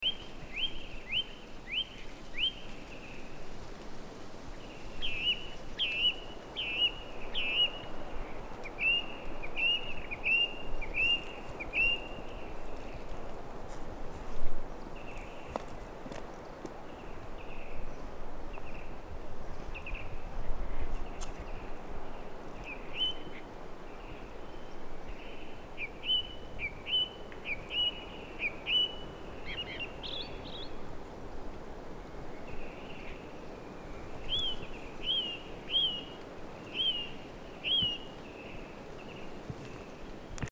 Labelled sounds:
White-collared Blackbird (Turdus albocinctus)
- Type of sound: song
- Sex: male
- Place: F-2 P-1, Chamoli, Uttarakhand, India
- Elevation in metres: 2700
- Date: 2015-05-05 15:30